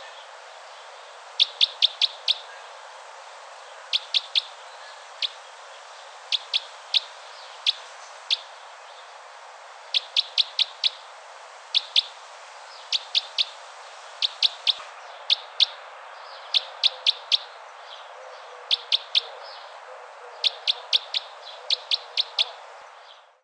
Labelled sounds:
Red Crossbill (Loxia curvirostra)
- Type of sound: call